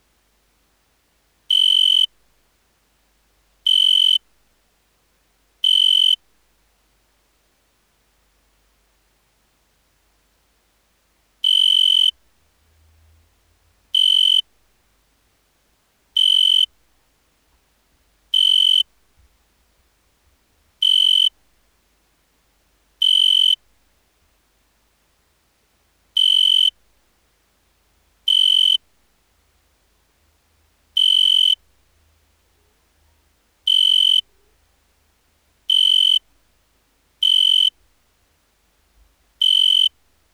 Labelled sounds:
Tree Cricket (Oecanthus pellucens)
- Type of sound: calling song